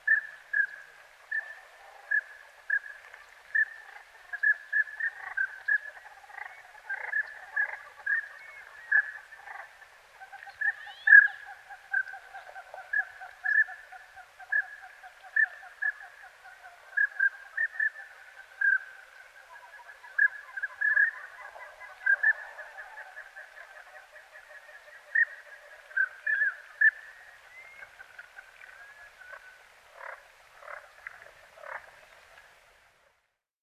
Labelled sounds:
Yellow-billed Pintail (Anas georgica)
- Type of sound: ID certainty 100%. (Archiv. tape 535 side A track 58 seq. A)